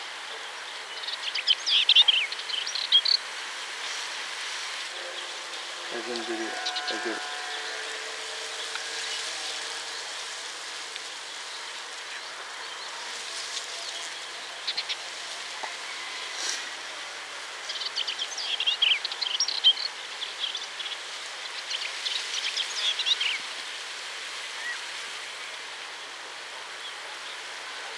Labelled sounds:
Lesser Grey Shrike (Lanius minor)
- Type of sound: call, song
- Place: Poussan, Hérault, Occitanie, France
- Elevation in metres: 50
- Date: 2018-05-21 15:00